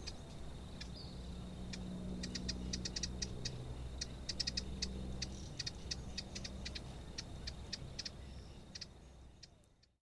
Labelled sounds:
Baikal Bush Warbler (Locustella davidi)